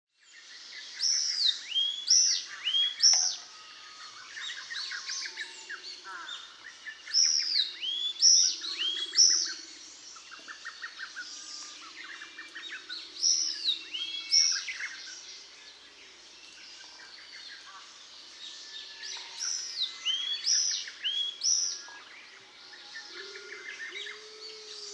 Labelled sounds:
Owston's Tit (Sittiparus owstoni)
- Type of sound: song
- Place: Tairo-Ike, Miyakejima, Japan
- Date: 2015-05-22 6:00